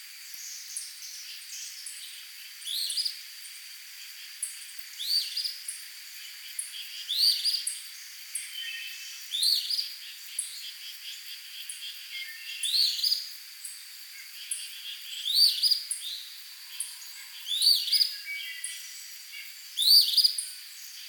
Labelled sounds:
Eastern Phoebe (Sayornis phoebe)
- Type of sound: song
- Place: Hendrix Habitat - Fairview, Williamson County, Tennessee, United States
- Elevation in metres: 260
- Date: 2020-06-02 06:30